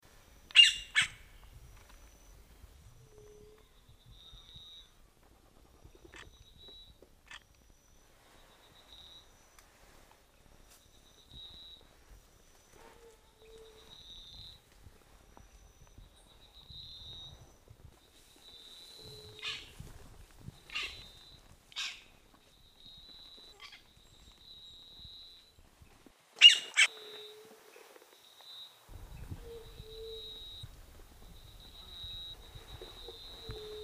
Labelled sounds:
Pale-crested Woodpecker (Celeus lugubris)
- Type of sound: call, drumming
- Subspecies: lugubris
- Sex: female, male
- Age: adult
- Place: Tucavaca area, PN Kaa Iya, Departamento de Santa Cruz, Bolivia
- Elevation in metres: 300
- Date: 2021-11-02 15:57
- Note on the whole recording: two males and a female, seemingly interacting over pair boundaries; one drum at 1:37 produced an immediate flurry of action; periodic calls; interval shortened at 2:08, same birds at 1636 hours, two birds drumming plus some calls, drums at 2:08 to 2:21 (3), 2:37, and 2:57